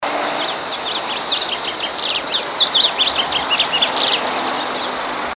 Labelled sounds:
Variable Seedeater (Sporophila corvina)
- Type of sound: song
- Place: Estación Biológica Las Cruces, San Vito de Coto Brus, Puntarenas, Costa Rica
- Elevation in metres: 1200
- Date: 2012-07-05